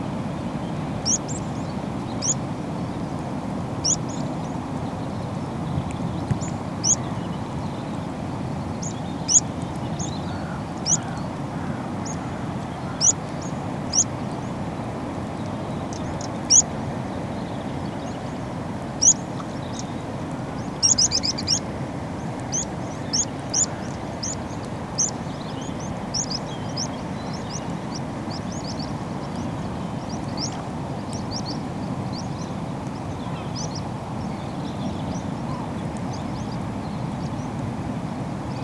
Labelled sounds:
European Rock Pipit (Anthus petrosus)
- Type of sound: flight call